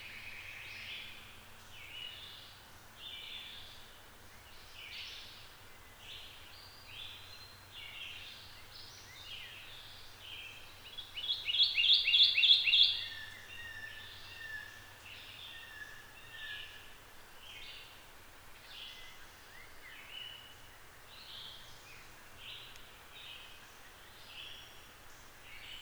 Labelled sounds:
Kentucky Warbler (Geothlypis formosa)
- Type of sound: song